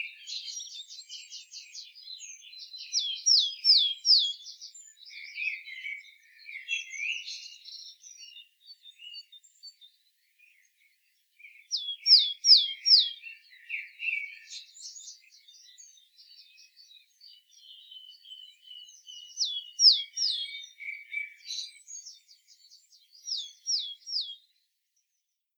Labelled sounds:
Willow Tit (Poecile montanus)
- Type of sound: song